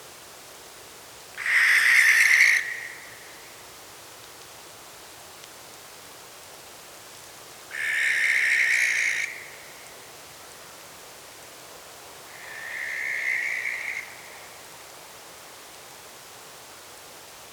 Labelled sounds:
Western Barn Owl (Tyto alba)
- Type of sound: nocturnal flight call
- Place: Arrondissement de Montbard (near Chassey), Côte-d'Or, Bourgogne-Franche-Comté, France
- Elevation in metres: 320
- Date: 2022-12-26 01:30